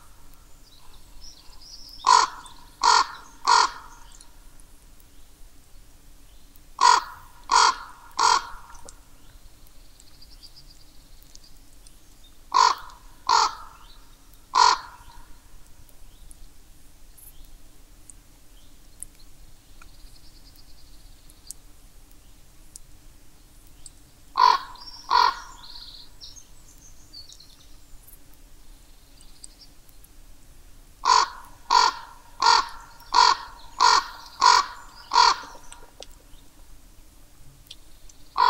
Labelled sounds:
Northern Raven (Corvus corax)
- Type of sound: call